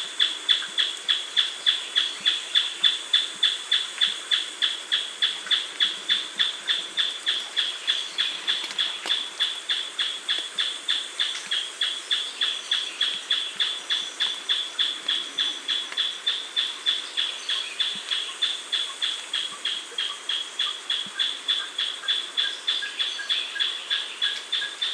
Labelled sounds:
Diamantina Tapaculo (Scytalopus diamantinensis)
- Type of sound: song